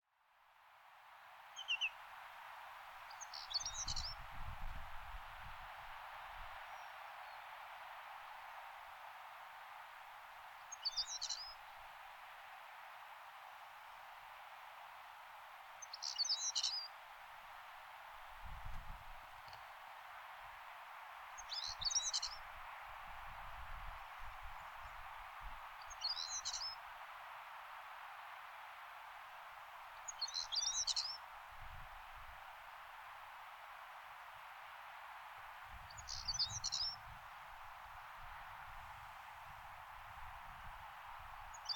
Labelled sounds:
European Stonechat (Saxicola rubicola)
- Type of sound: subsong
- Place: La Janda (near Conil de la Frontera), Cádiz, Andalusia, Spain
- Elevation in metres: 0
- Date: 2024-01-14 13:00